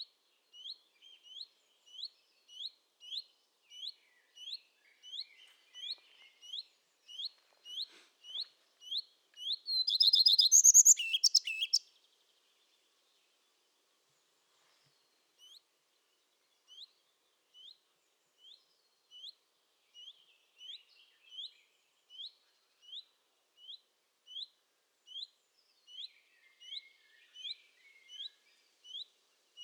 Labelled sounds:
Common Redstart (Phoenicurus phoenicurus)